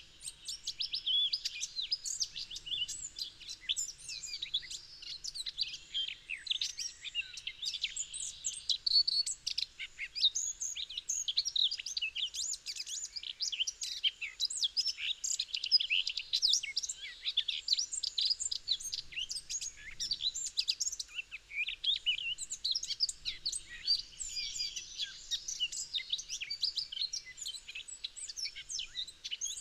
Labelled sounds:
Eurasian Blackcap (Sylvia atricapilla)
- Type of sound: song